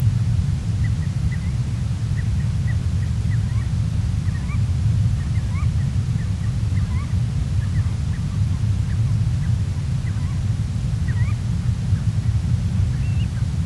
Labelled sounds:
Red Knot (Calidris canutus)
- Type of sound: nocturnal flight call
- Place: Tory Island, County Donegal, County Donegal, Ireland
- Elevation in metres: 10
- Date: 2021-09-09 03:00